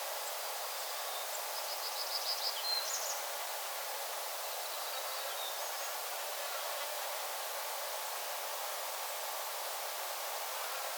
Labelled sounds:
Red-breasted Sapsucker (Sphyrapicus ruber)
- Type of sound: call
- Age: adult
- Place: Buck Peak Area, Klamath County, Oregon, United States
- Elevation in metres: 1400
- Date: 2021-06-03 12:20